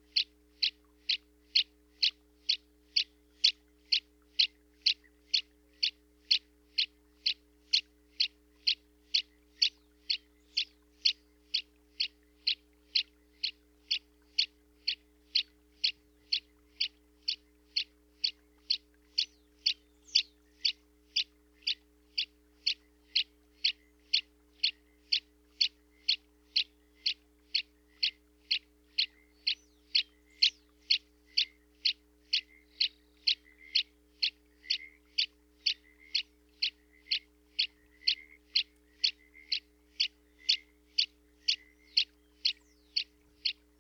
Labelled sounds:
Jalca Tapaculo (Scytalopus frankeae)
- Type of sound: song